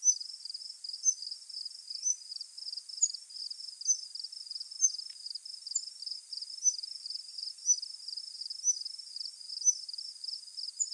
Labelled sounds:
Blue-throated Mountaingem (Lampornis clemenciae)
- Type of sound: song